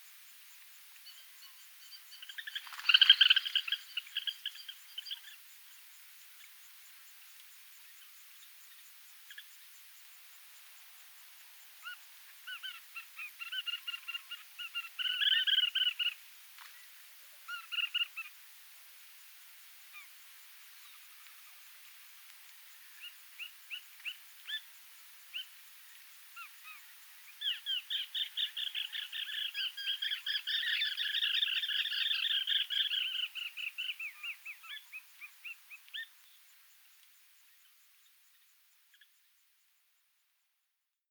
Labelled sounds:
Red-throated Bee-eater (Merops bulocki)